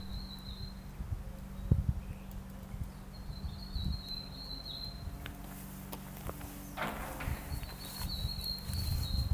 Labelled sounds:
Scarlet Robin (Petroica boodang)
- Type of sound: song
- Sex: male
- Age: adult
- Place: Panorama track (near Wellington Park), City of Hobart, Tasmania, Australia
- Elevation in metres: 1100
- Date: 2024-01-09 09:45
- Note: A bird calling from small trees beside the track